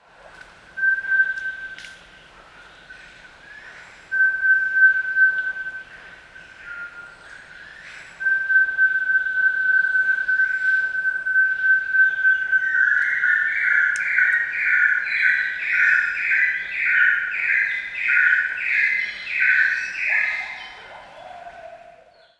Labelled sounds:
Green-legged Partridge (Tropicoperdix chloropus)
- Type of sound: song
- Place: KM 16-18, Kaengkrachan NP, Thailand
- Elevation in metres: 380
- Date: 2014-07-25 06:00